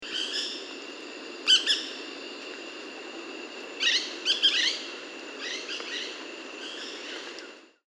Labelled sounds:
Painted Parakeet (Pyrrhura picta)
- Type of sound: call
- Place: Brownsberg, Brokopondo, Suriname
- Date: 2014-03-18 17:00